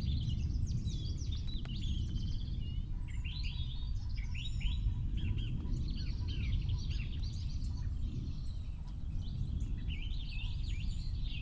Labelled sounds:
European Robin (Erithacus rubecula)
- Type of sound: song